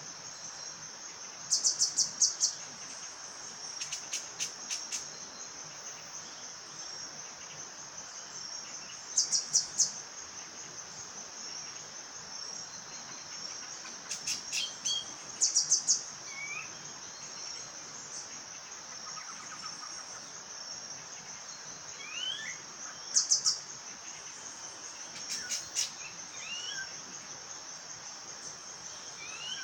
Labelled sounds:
Red-crowned Ant Tanager (Habia rubica)
- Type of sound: call